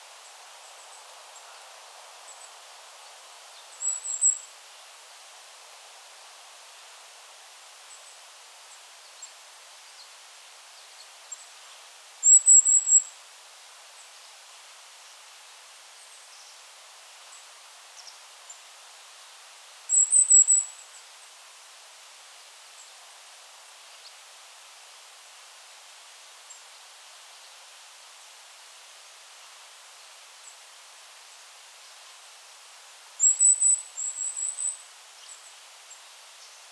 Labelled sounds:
Goldcrest (Regulus regulus)